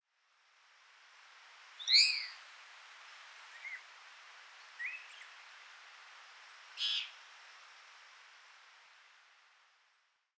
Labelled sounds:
Timneh Parrot (Psittacus timneh)
- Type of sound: song
- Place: Tiwai Island Wildlife Sanctuary, Sierra Leone
- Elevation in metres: 130
- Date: 2023-02-05 17:28